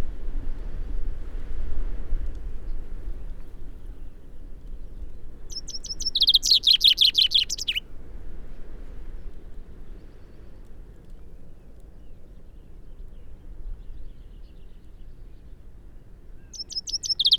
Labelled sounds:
Common Chaffinch (Fringilla coelebs)